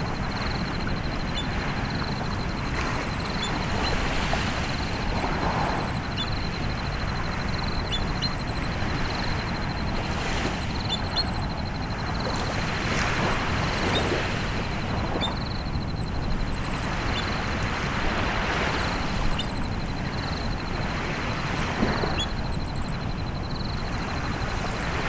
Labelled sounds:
Beach Stone-curlew (Esacus magnirostris)
- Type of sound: call